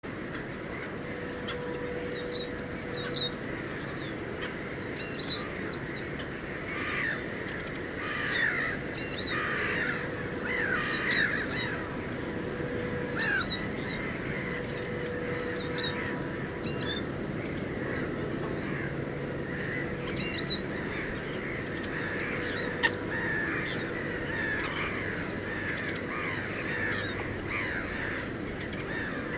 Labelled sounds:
Eurasian Siskin (Spinus spinus)
- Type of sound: call, song
- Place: Novocheboksarsk, gorod Novocheboksarsk, Chuvash Republic, Russian Federation
- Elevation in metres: 60
- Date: 2016-04-24 08:30